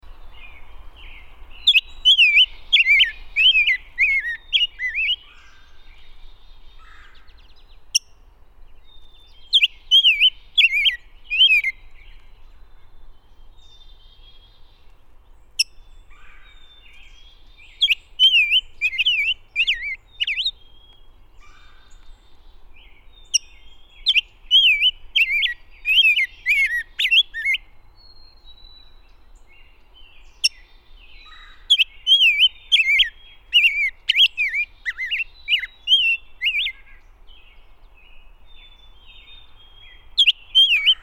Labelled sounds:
Rose-breasted Grosbeak (Pheucticus ludovicianus)
- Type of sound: call, song
- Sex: male
- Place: Elsen's Hill, DuPage County, Illinois, United States
- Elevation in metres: 240
- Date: 2020-05-03 05:45